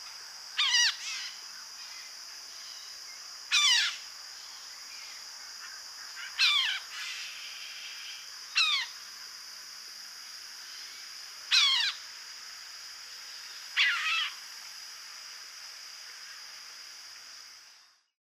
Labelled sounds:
Grey Catbird (Dumetella carolinensis)
- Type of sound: call